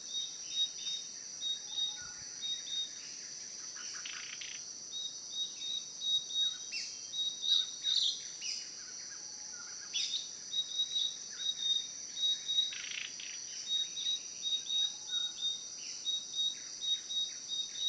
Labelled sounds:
Forest Robin (Stiphrornis erythrothorax)
- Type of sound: alarm call
- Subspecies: sanghensis
- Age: adult
- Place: Djomo, Bayanga, Sangha-Mbare, Central African Republic
- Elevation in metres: 380
- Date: 2020-12-20 08:00
- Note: Alarm calling forest robin, and Bristle-nosed barbet in back ground.... Bristle nosed barbet is not on the central African list officially but is very common here